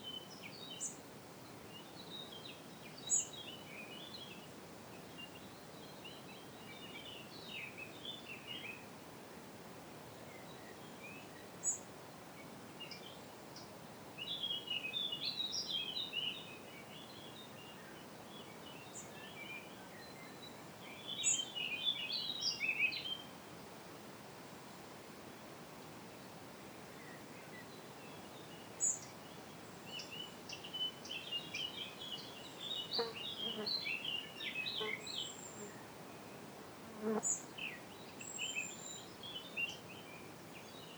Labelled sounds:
Spotted Flycatcher (Muscicapa striata)